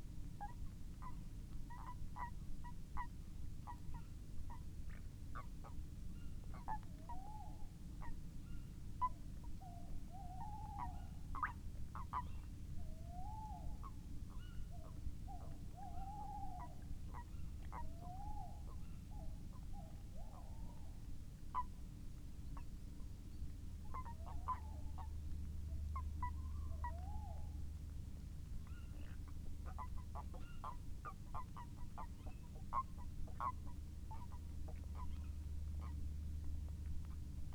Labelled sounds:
Common Toad (Bufo bufo)
- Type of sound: advertisement call